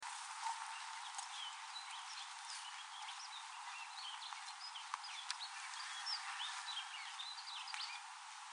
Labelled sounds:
Rustic Bunting (Emberiza rustica)
- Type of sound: song
- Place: Avigliana, Città Metropolitana di Torino, Piemonte, Italy
- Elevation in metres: 340
- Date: 2019-02-27 11:00
- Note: Two males in the same location. Amazing!